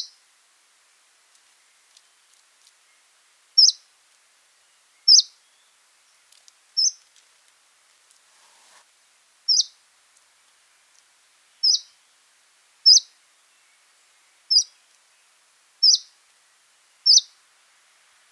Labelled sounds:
Canary Islands Chiffchaff (Phylloscopus canariensis)
- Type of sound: call